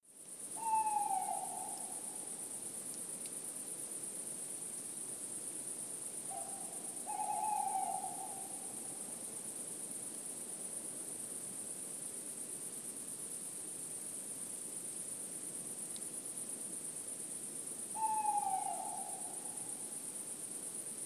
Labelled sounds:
Tawny Owl (Strix aluco)
- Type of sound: song
- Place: Bois des Fanges, Saint-Louis-et-Parahou, Aude, Occitanie, France
- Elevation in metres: 950
- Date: 2020-06-27 23:45